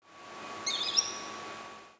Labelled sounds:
Green Sandpiper (Tringa ochropus)
- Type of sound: nocturnal flight call
- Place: Cordes-sur-Ciel, Tarn, Occitanie, France
- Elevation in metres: 280
- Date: 2021-08-02 05:55
- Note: High-pass filtered (500Hz, 12dB). r4r + mini pluggy em172